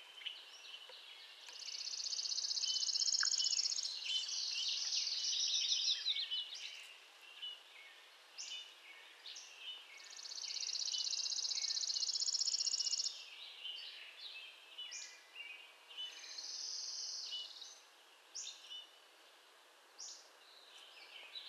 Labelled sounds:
Chipping Sparrow (Spizella passerina)
- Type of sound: song